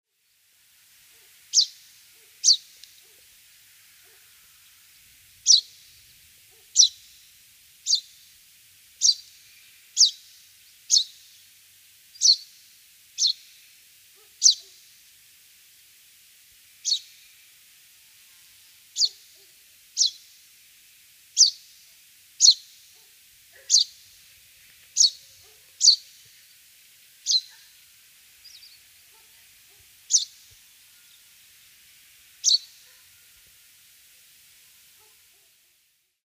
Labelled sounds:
Berthelot's Pipit (Anthus berthelotii)
- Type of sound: call
- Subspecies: berthelotii
- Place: Comarca Sur (near San Bartolomé de Tirajana), Las Palmas, Canarias, Spain
- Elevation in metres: 900
- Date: 2018-11-02 11:00
- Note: 2 ex, op elektriciteitsdraden